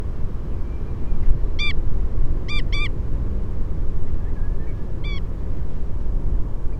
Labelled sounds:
Bar-tailed Godwit (Limosa lapponica)
- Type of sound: flight call
- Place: Ireland (near Tacumshane), Wexford, County Wexford, Ireland
- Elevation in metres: 0
- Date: 2021-09-13 14:00